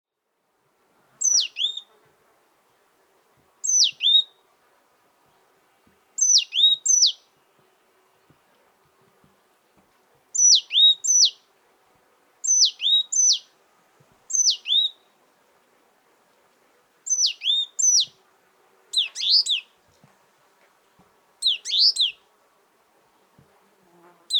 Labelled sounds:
Yellow-bellied Tit (Pardaliparus venustulus)
- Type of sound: song
- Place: Da'anshan, Beijing, Beijing Shi, China
- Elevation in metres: 850
- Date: 2020-06-01 07:00